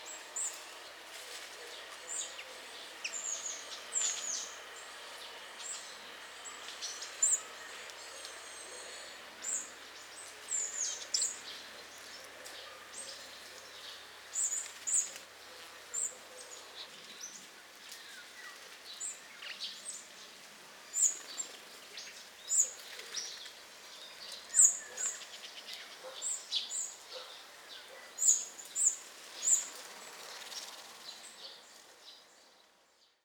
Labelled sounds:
Hawfinch (Coccothraustes coccothraustes)
- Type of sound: call